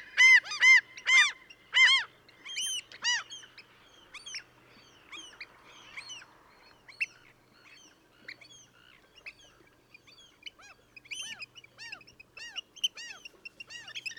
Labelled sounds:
Common Gull (Larus canus)